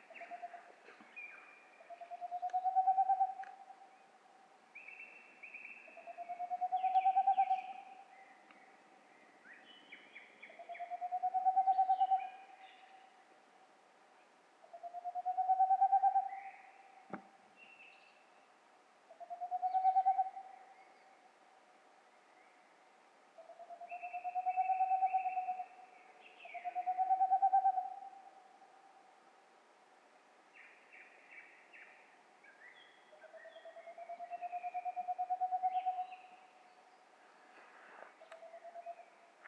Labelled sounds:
Boreal Owl (Aegolius funereus)
- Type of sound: song